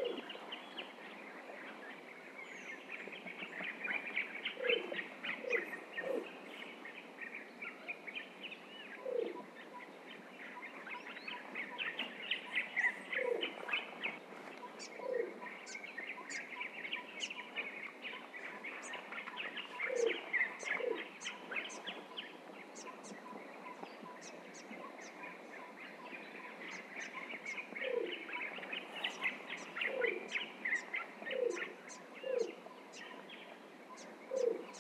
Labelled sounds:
Great Blue Turaco (Corythaeola cristata)
- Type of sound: call